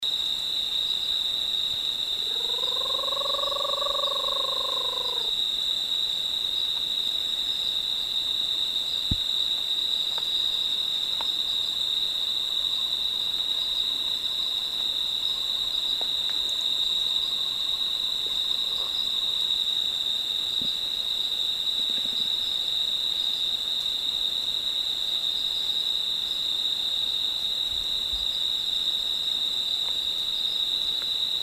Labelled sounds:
West Peruvian Screech Owl (Megascops roboratus)
- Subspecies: pacificus
- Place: Chaparri, Peru
- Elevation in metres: 445
- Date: 2008-09-16 05:30